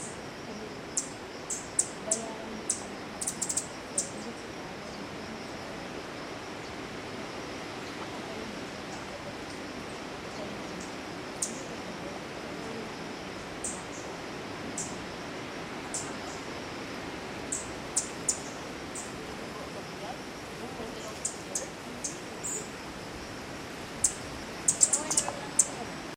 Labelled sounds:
Red-keeled Flowerpecker (Dicaeum australe)
- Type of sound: call